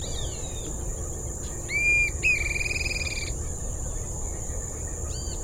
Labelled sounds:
Dusky-capped Flycatcher (Myiarchus tuberculifer)
- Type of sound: song
- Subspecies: lawrenceii
- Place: Cosoleacaque, Veracruz, Mexico
- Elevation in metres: 10
- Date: 2016-08-18 08:00